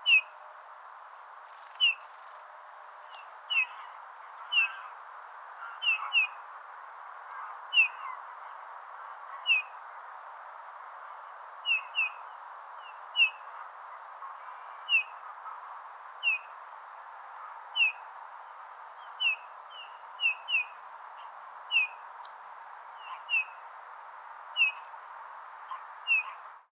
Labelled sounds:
Eurasian Bullfinch (Pyrrhula pyrrhula)
- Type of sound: call